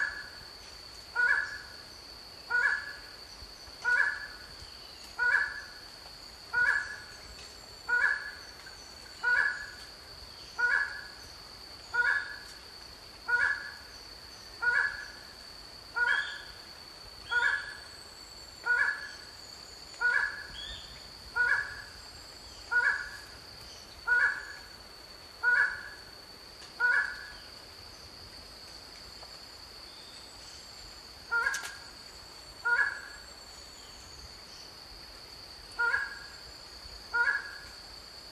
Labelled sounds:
Highland Tinamou (Nothocercus bonapartei)
- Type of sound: song